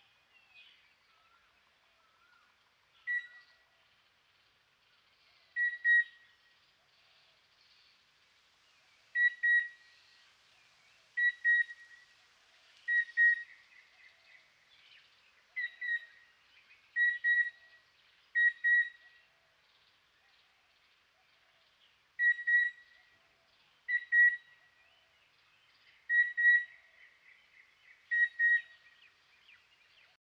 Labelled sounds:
Chestnut-winged Cuckoo (Clamator coromandus)
- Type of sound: song